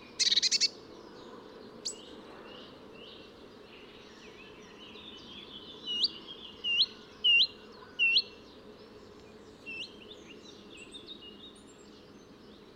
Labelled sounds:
Marsh Warbler (Acrocephalus palustris)
- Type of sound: song